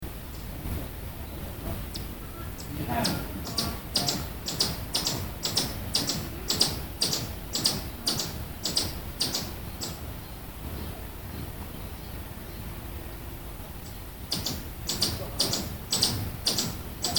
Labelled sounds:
Mexican Violetear (Colibri thalassinus)
- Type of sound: song
- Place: Parque Nacional Los Volcanes-Sector Cerro Verde, Santa Ana., El Salvador
- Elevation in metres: 2000
- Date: 2014-10-31 16:30